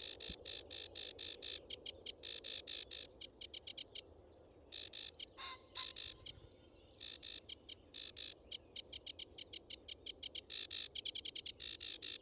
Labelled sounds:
Sedge Warbler (Acrocephalus schoenobaenus)
- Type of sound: song